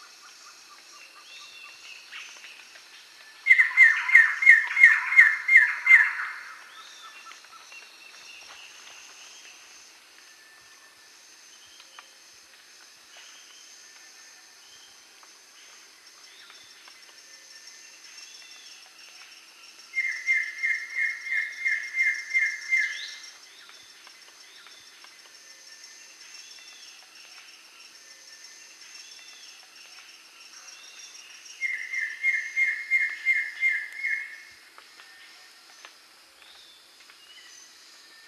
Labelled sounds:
Goeldi's Antbird (Percnostola goeldii)
- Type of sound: song